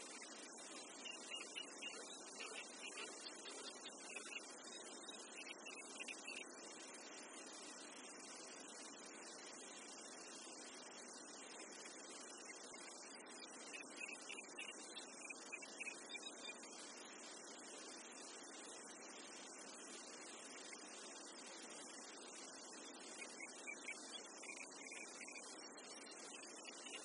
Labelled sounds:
Great Reed Warbler (Acrocephalus arundinaceus)
- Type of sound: song